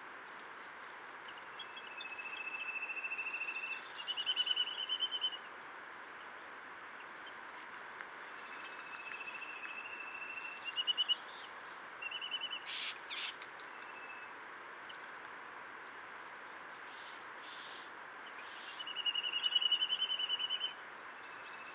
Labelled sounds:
Corsican Nuthatch (Sitta whiteheadi)